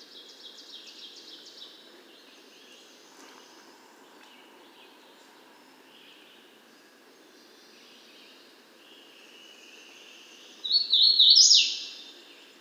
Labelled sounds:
Hooded Warbler (Setophaga citrina)
- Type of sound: song